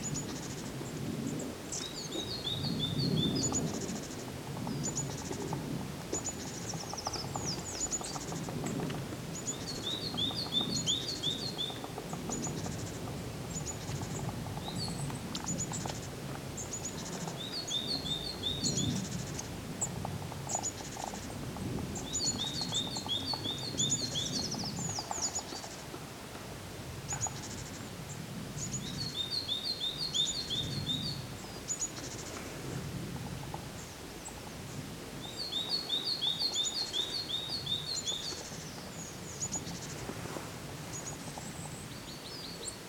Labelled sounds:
Great Tit (Parus major)
- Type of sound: song